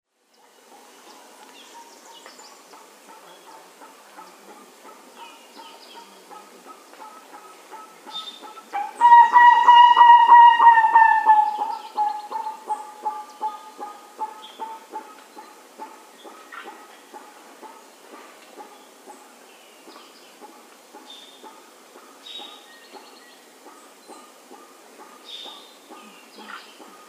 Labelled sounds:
Crested Guan (Penelope purpurascens)
- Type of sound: call, song
- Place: Reserva Las Tangaras, Mindo, Pichincha, Ecuador
- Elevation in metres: 1400
- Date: 2013-12-06 08:15
- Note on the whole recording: Two individuals present. Habitat: secondary and primary forest